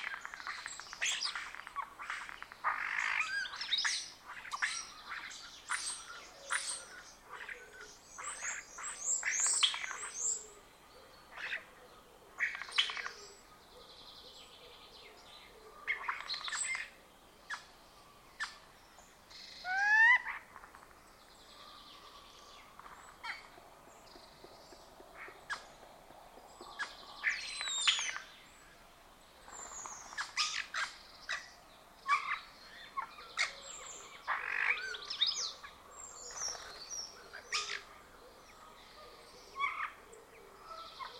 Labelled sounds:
Common Starling (Sturnus vulgaris)
- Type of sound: song